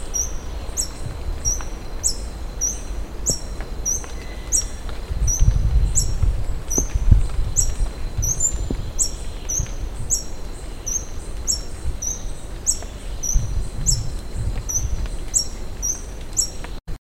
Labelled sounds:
Scale-throated Hermit (Phaethornis eurynome)
- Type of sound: song